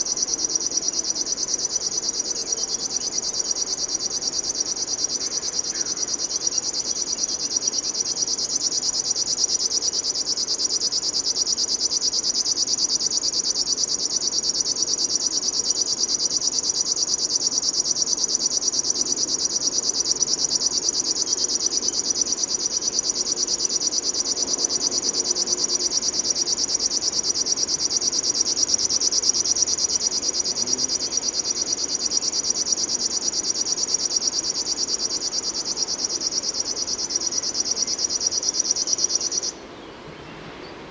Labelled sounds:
River Warbler (Locustella fluviatilis)
- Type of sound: song